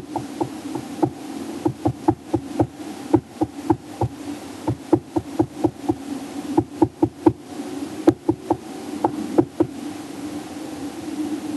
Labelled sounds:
Black Woodpecker (Dryocopus martius)
- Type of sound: drumming